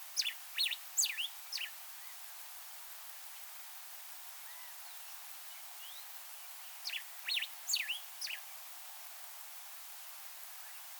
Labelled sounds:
Diuca Finch (Diuca diuca)
- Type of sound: begging call